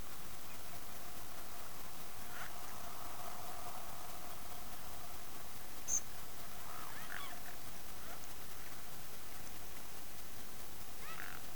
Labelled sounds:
European Pied Flycatcher (Ficedula hypoleuca)
- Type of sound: nocturnal flight call
- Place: Tacumshin Lake (East End), County Wexford, Ireland
- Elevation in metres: 0
- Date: 2023-09-04 00:30